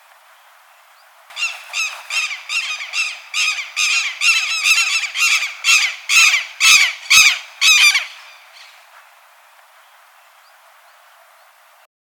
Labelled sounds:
Southern Lapwing (Vanellus chilensis)
- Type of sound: flight call
- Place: Villa Carlos Paz, Punilla, Córdoba, Argentina
- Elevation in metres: 650
- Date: 2023-07-24 17:00
- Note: 4 birds fly over me calling